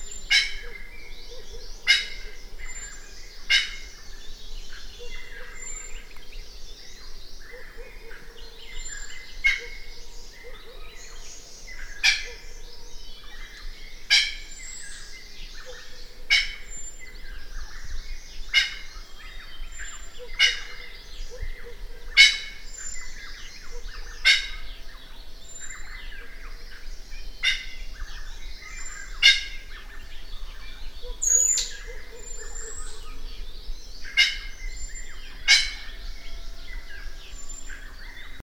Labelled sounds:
Lady Amherst's Pheasant (Chrysolophus amherstiae)
- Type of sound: call